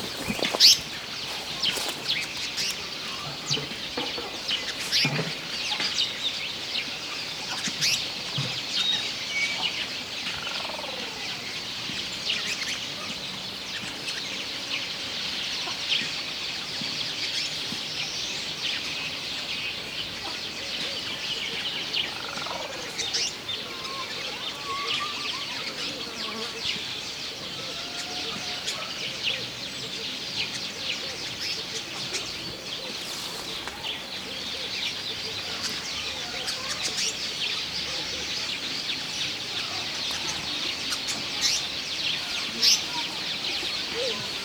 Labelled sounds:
African Paradise Flycatcher (Terpsiphone viridis)
- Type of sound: call, song
- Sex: female, male
- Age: adult
- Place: Central Kanyamwa (near MIrogi), Ndhiwa, Homa Bay County, Kenya
- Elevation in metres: 1400
- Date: 2023-05-30 07:00